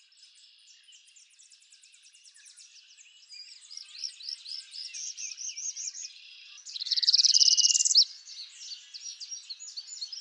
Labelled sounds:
Northern Parula (Setophaga americana)
- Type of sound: song